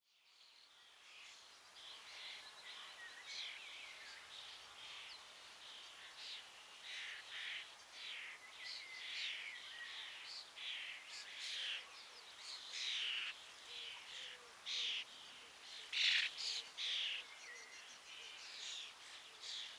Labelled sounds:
Common Starling (Sturnus vulgaris)
- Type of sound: begging call
- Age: juvenile
- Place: Skåraviken, Nyköping Municipality, Södermanlands län, Sweden
- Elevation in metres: 20
- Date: 2022-06-07
- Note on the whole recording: grupo de jóvenes aún parcialmente alimentados por sus padres. grabado en un pequeño bosquete en área abierta cerca de una gran laguna